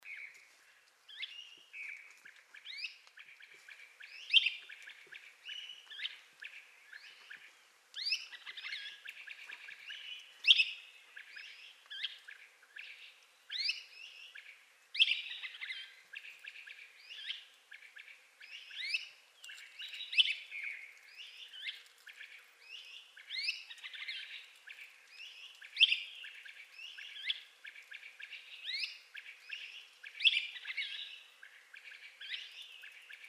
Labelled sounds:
Nutting's Flycatcher (Myiarchus nuttingi)
- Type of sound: dawn song
- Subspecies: inquietus
- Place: Minas Nuevas, Álamos, Sonora, Mexico
- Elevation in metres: 400
- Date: 2018-05-15 05:12
- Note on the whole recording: Individual No 2, also in the 5:02 a.m. recording near the end of it; No 1 off to the side during this recording; dawn song from down inside leafless thorn forest;; Arroyo Aguamarina